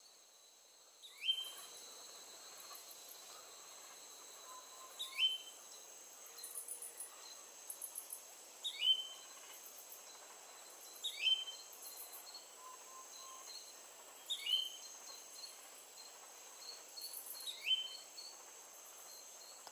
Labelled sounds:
Tiny Hawk (Accipiter superciliosus)
- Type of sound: song
- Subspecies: superciliosus
- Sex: female
- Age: adult
- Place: San Ramón District (near San Ramón), Chanchamayo, Junín, Peru
- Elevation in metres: 1070
- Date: 2020-10-23 12:00
- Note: Amplified and filtered